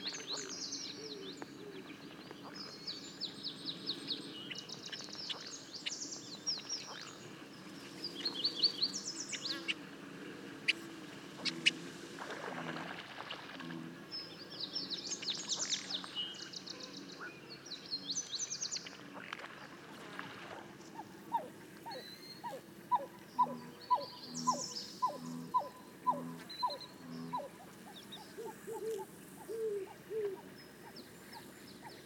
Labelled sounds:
Ruddy Duck (Oxyura jamaicensis)
- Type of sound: bubble display